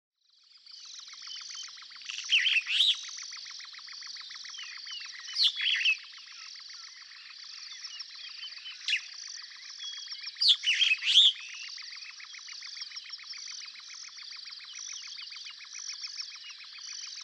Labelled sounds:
Superb Starling (Lamprotornis superbus)
- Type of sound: song
- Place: Kilimanjaro Golf and Wildlife Estate, Usa River, Arusha, Tanzania
- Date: 2019-10-29 05:15